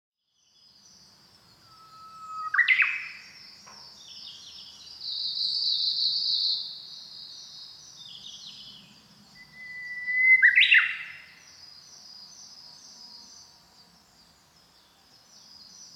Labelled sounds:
Japanese Bush Warbler (Horornis diphone)
- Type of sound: song
- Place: Mount Fuji east side, Japan
- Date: 2015-05-20 8:00